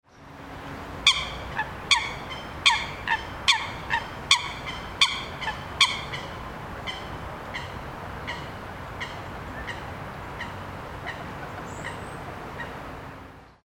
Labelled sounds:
Eurasian Coot (Fulica atra)
- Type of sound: call
- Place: Copenhagen, Capital Region of Denmark, Denmark
- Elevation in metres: 10
- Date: 2014-11-06 15:00
- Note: habitat: small pond in urban park behaviour: two birds calling